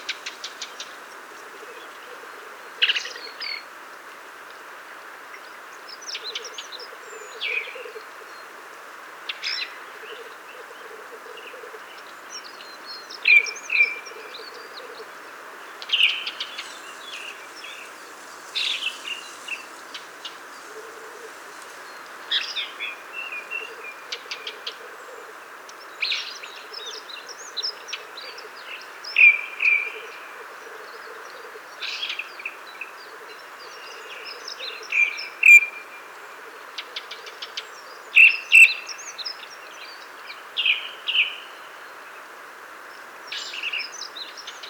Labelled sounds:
Ring Ouzel (Turdus torquatus)
- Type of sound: song